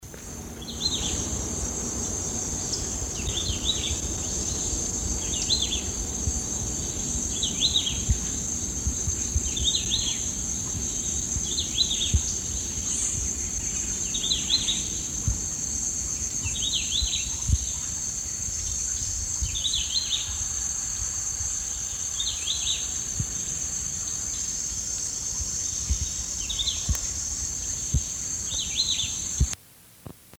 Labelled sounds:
Dusky-capped Greenlet (Pachysylvia hypoxantha)
- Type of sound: song
- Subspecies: fuscicapillus
- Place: PM Ecuador Orellana: 'Maxus' road km 37 (27 km SSE Pompeya)
- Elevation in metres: 250
- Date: 1994-07-01